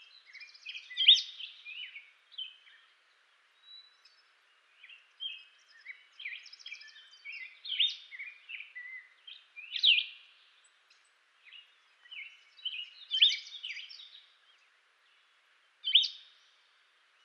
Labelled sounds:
Plumbeous Vireo (Vireo plumbeus)
- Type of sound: song